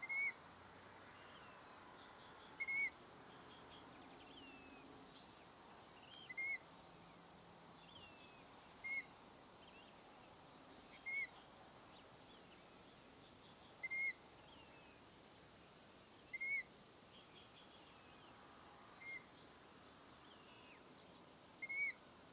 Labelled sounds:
Long-eared Owl (Asio otus)